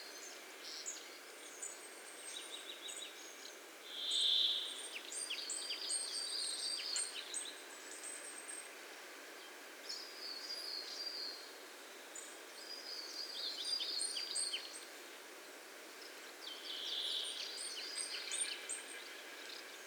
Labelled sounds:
Dark-sided Flycatcher (Muscicapa sibirica)